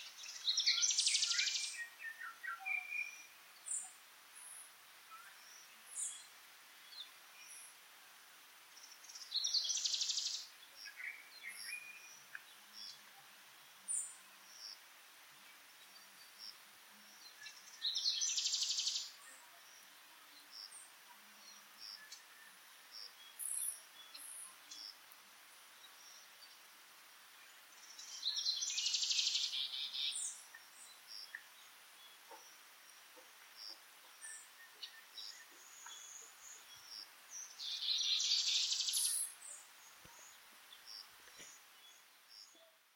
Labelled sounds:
Variable Sunbird (Cinnyris venustus)
- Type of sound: song